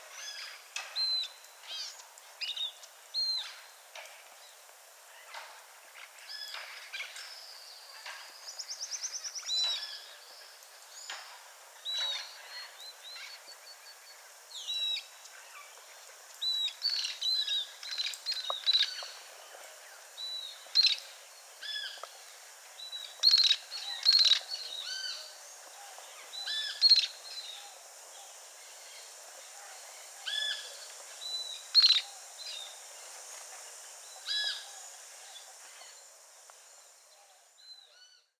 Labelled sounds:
Northern Beardless Tyrannulet (Camptostoma imberbe)
- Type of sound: call
- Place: La Ensenada Lodge, Puntarenas, Costa Rica
- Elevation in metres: 20
- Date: 2022-04-24 08:30
- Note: Same as XC718719